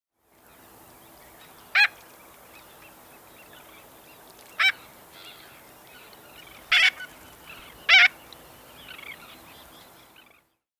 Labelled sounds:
Marbled Godwit (Limosa fedoa)
- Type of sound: call, flight call
- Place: J Street Marina, Chula Vista, San Diego Co, California, United States
- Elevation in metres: 0
- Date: 2020-05-27 07:01
- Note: it called twice on ground then twice in flight